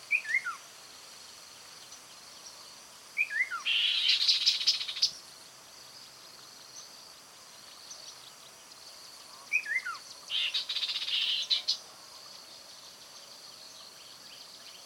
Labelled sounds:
Chestnut-capped Babbler (Timalia pileata)